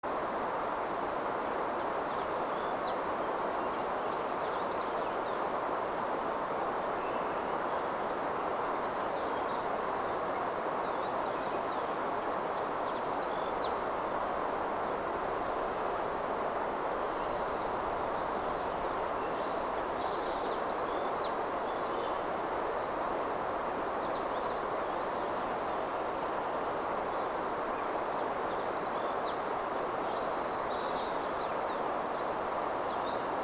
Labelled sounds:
Siberian Accentor (Prunella montanella)
- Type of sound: song
- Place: Momskiy Natsional'nyy Ulus, Sakha Republic, Russian Federation
- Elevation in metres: 420
- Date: 2021-06-16 22:00